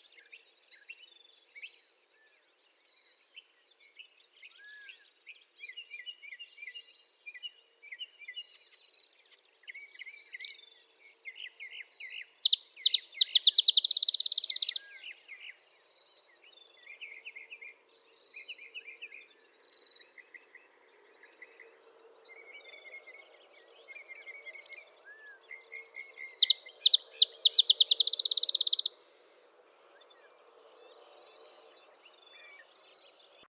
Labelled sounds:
Botteri's Sparrow (Peucaea botterii)
- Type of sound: song